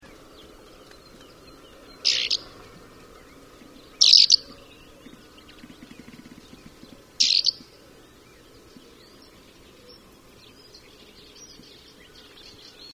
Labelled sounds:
Mediterranean Short-toed Lark (Alaudala rufescens)
- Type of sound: call
- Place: El Soleràs, Les Garrigues, Catalunya, Spain
- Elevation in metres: 380
- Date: 2021-04-04 19:00